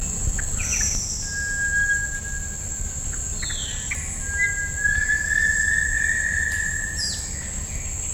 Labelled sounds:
Variegated Tinamou (Crypturellus variegatus)
- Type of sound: song
- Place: Km 85 area, Bolivar, Venezuela
- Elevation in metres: 100
- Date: 1994-10-21 06:30
- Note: ID certainty 100%. (Archiv. tape 14 side A track 14 seq. A)